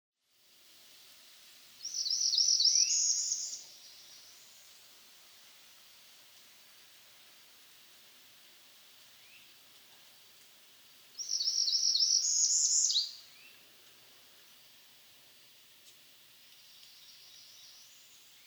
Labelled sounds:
Northern Parula (Setophaga americana)
- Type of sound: song
- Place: Oak Hammock Trail, Merritt Island NWR, Brevard County, Florida, United States
- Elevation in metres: 0
- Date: 2014-04-10 09:29
- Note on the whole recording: in oak hammock